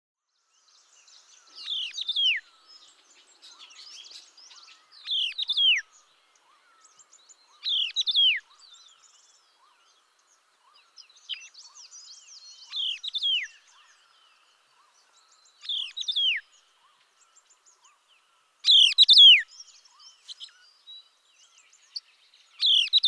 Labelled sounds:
Bhutan Laughingthrush (Trochalopteron imbricatum)
- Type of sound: song
- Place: Lower Mandala road, Arrunachal Pradesh, India
- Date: 2018-04-05 06:15